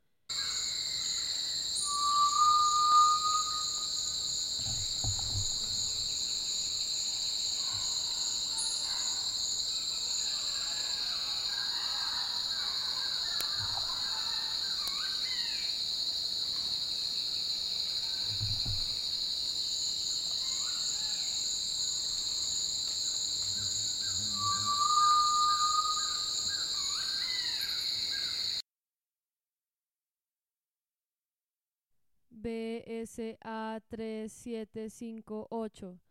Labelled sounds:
Cinereous Tinamou (Crypturellus cinereus)
- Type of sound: song
- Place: PNN Chiribiquete, Solano, Caquetá, Colombia
- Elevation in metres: 350
- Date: 2000-01-01